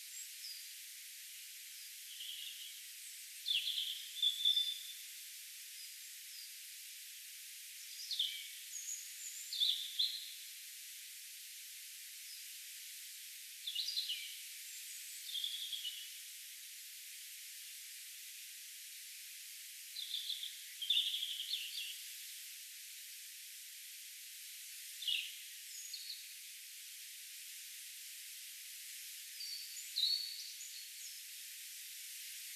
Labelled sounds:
European Robin (Erithacus rubecula)
- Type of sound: song